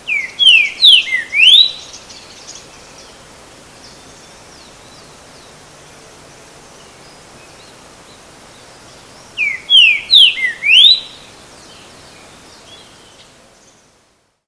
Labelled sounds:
Green-winged Saltator (Saltator similis)
- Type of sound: song